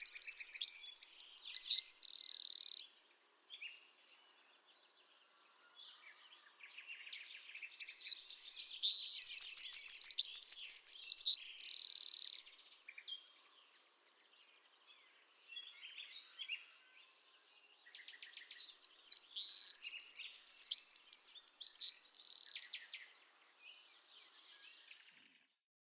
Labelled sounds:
Eurasian Wren (Troglodytes troglodytes)
- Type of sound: song